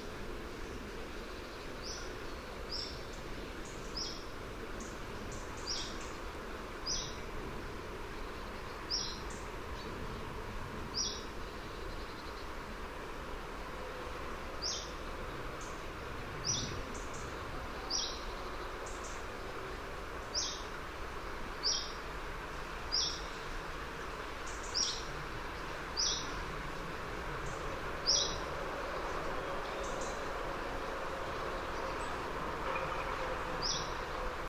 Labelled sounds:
Common Chiffchaff (Phylloscopus collybita)